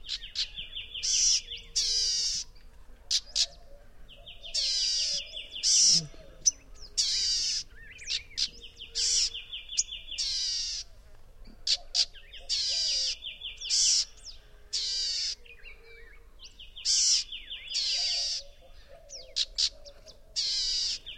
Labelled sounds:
White-lored Gnatcatcher (Polioptila albiloris)
- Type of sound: song
- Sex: male
- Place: canyon del sabino Santa María Tecomavaca, Santa María Tecomavaca, Oaxaca, Mexico
- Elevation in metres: 650
- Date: 2016-05-22 11:00